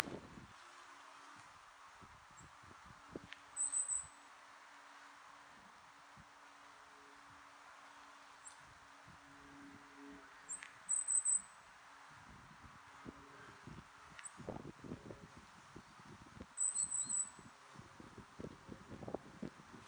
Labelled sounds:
Goldcrest (Regulus regulus)
- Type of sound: call
- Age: adult
- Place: Great Britain (near Micheldever Station), Hampshire, England, United Kingdom
- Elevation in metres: 110
- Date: 2019-11-27 10:30